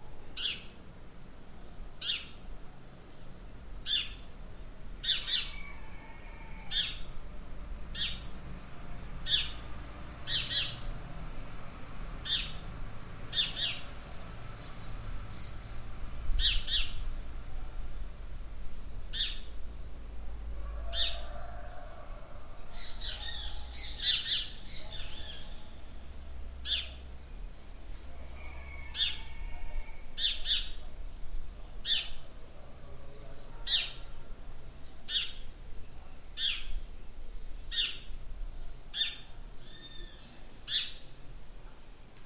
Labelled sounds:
House Sparrow (Passer domesticus)
- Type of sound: call